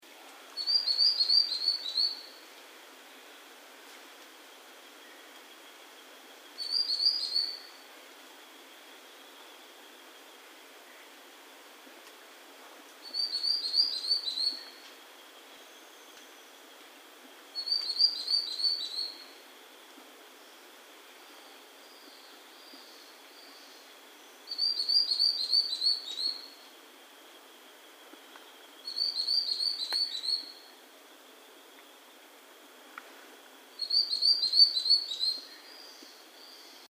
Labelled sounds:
White-bibbed Antbird (Myrmoderus loricatus)
- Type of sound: Song
- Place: Boa Nova, Wet Forest, state of Bahia, Brazil
- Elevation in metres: 700
- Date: 2011-07-14